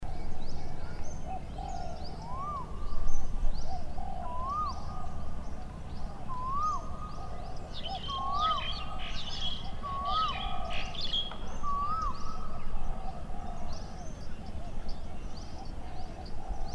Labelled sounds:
Asian Koel (Eudynamys scolopaceus)
- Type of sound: song
- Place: Pun-Pun Organic Farm, Amphoe Mae Taeng, Chang Wat Chiang Mai, Thailand
- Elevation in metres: 380
- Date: 2016-01-19 07:22
- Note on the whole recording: Songs amid dawn chorus and other farm machinery sounds, along a farm road around fruiting trees